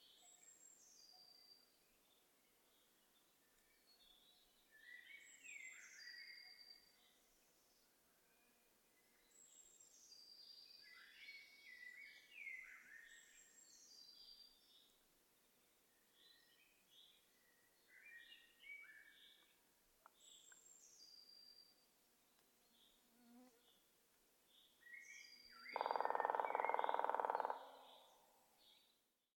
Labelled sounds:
Grey-headed Woodpecker (Picus canus)
- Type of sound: drumming